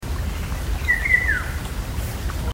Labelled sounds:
Eurasian Golden Oriole (Oriolus oriolus)
- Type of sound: song
- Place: İstanbul, Üsküdar, İstanbul, Turkey
- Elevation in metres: 70
- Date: 2021-05-19 10:00